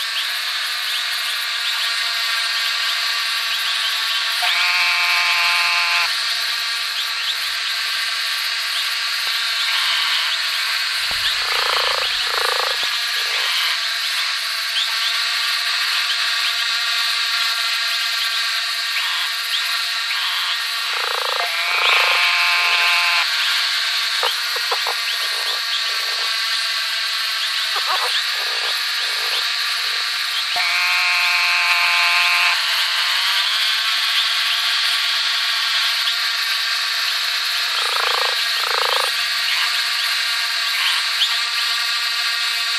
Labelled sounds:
Great Plains Narrow-mouthed Toad (Gastrophryne olivacea)
- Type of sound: advertisement call
- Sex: male
- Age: adult
- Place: Tilden, McMullen County, Texas, United States
- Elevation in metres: 150
- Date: 2010-07-02 21:30
- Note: This is a loud swarm of Gastrophryne olivacea in the background and a couple of calls by Hypopachus variolosus and Lithobates berlanderi. Recorded after area received 10" of rain after Hurricane Alex made landfall